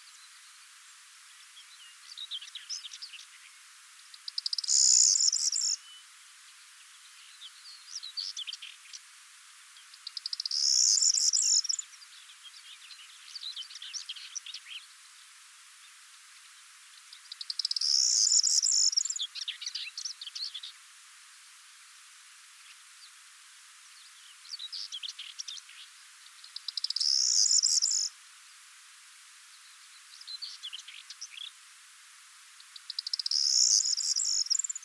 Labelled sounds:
Corn Bunting (Emberiza calandra)